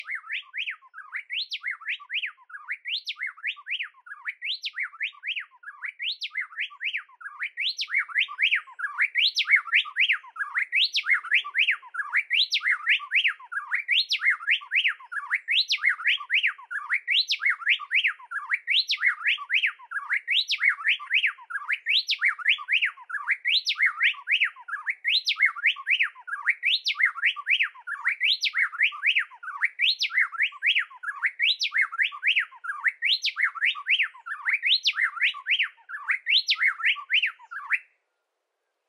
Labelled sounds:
Plain-tailed Wren (Pheugopedius euophrys)
- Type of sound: duet
- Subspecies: euophrys
- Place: Calacali (near Quito), Metropolitan District of Quito, Pichincha, Ecuador
- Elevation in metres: 3000
- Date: 2016-01-26 08:30